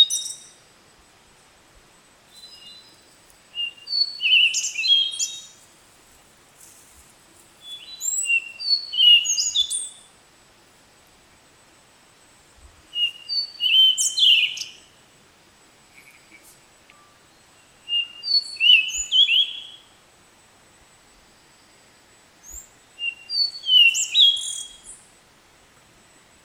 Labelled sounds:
Rufous-brown Solitaire (Cichlopsis leucogenys)
- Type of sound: song